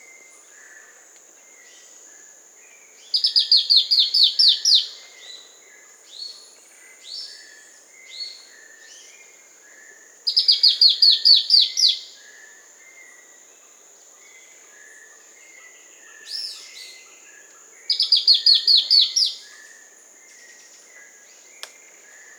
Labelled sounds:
Black-throated Antbird (Myrmophylax atrothorax)
- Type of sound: song